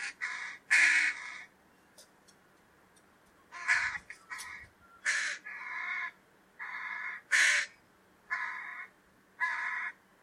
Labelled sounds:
Hooded Crow (Corvus cornix)